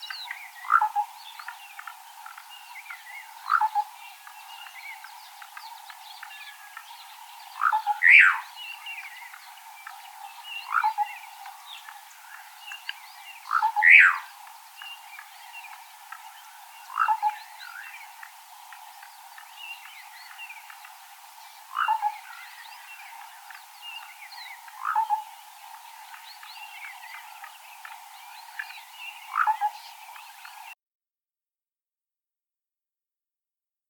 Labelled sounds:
Slate-colored Boubou (Laniarius funebris)
- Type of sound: call
- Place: Ngorongoro, Arusha Region, Tanzania
- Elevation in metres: 1500
- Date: 2018-06-11 06:30